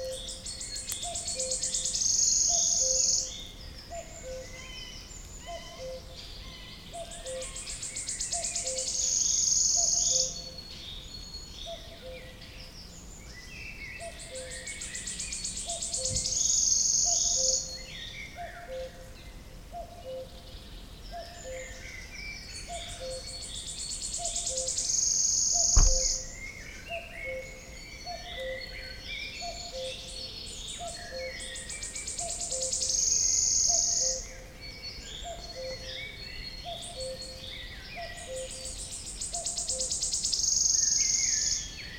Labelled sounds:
Wood Warbler (Phylloscopus sibilatrix)
- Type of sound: song